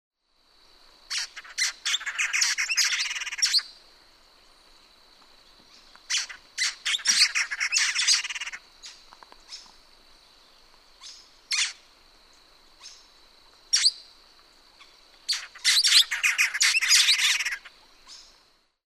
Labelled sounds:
Black-headed Saltator (Saltator atriceps)
- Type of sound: song
- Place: Finca Rubel Chaim, Alta Verapaz, Guatemala
- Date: 2024-02-18 08:00